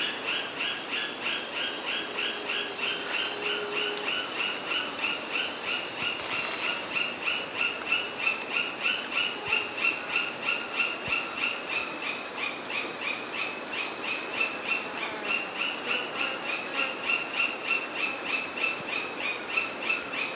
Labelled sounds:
Plain-winged Woodcreeper (Dendrocincla turdina)
- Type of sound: song